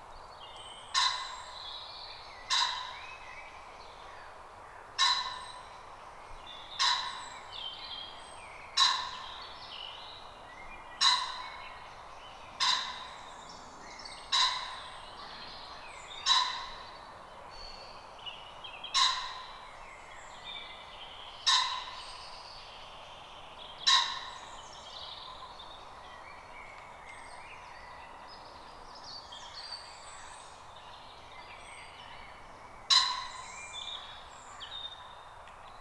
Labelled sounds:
Common Pheasant (Phasianus colchicus)
- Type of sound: call